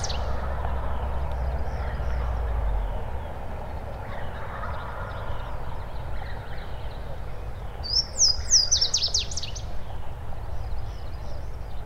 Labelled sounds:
Louisiana Waterthrush (Parkesia motacilla)
- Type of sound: song